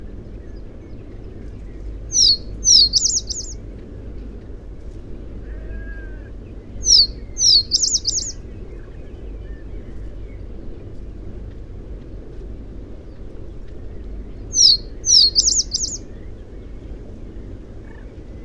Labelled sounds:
Common Reed Bunting (Emberiza schoeniclus)
- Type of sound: song
- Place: Ireland (near Cahore Point), Wexford, County Wexford, Ireland
- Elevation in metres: 10
- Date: 2021-05-24 13:00